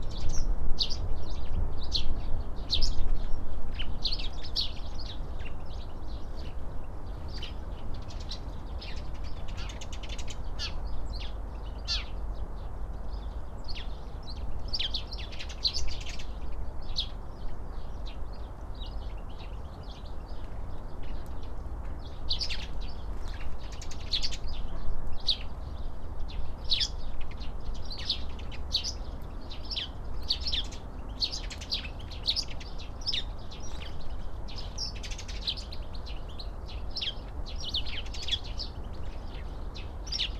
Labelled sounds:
Eurasian Tree Sparrow (Passer montanus)